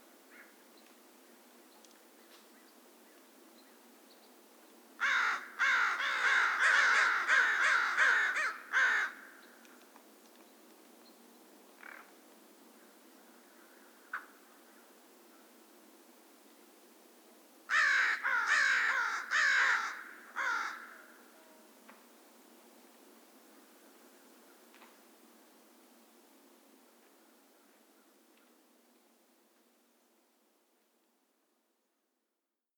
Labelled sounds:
American Crow (Corvus brachyrhynchos)
- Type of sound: call